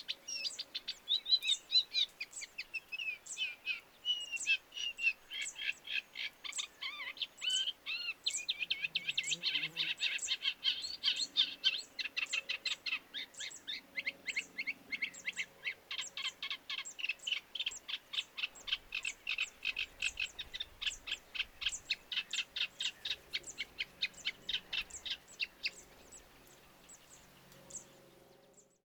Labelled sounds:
Eurasian Reed Warbler (Acrocephalus scirpaceus)
- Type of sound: song